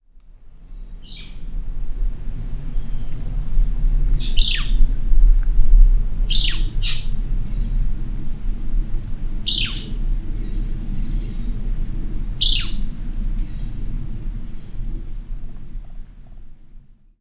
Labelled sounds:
Scalloped Woodcreeper (Lepidocolaptes falcinellus)
- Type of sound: song
- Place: Praia Grande, Praia Grande, Santa Catarina, Brazil
- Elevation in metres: 550
- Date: 2016-03-05 18:00